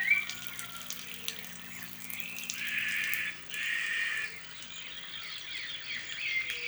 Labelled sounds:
Golden-green Woodpecker (Piculus chrysochloros)
- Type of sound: song
- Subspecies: chrysochloros
- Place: Barão de Melgaço, Mato Grosso, Brazil
- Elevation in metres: 130
- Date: 2023-12-11 06:00